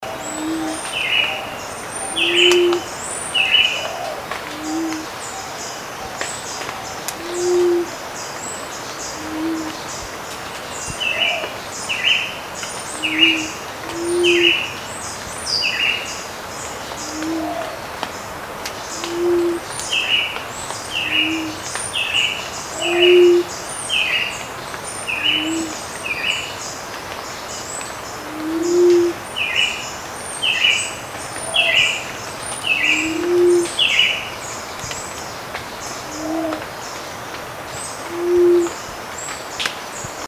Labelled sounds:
White-throated Quail-Dove (Zentrygon frenata)
- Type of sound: song
- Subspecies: bourcieri
- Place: Tandayapa Valley, Pichincha Province, Ecuador
- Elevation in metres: 1750
- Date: 2009-06-02 07:00
- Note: Pair duetting in response to playback